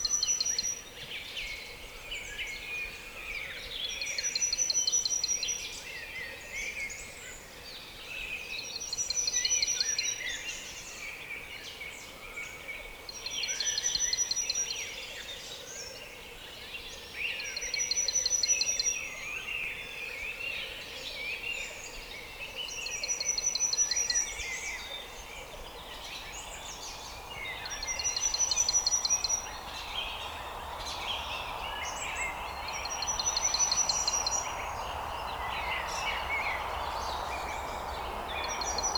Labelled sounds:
Yellowhammer (Emberiza citrinella)
- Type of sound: song